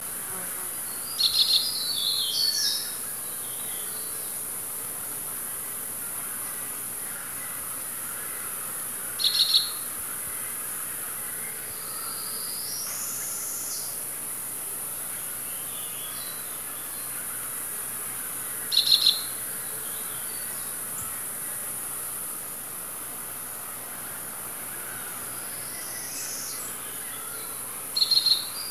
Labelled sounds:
Yellow-throated Euphonia (Euphonia hirundinacea)
- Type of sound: call
- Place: Gomez Farias area, Tamaulipas, Mexico
- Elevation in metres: 100
- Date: 2000-06-05 08:00
- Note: ID certainty 100%. (Archiv. tape 104 side A track 21 seq. A)